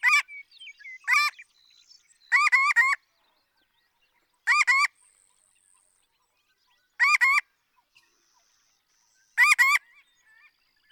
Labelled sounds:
Marbled Godwit (Limosa fedoa)
- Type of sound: call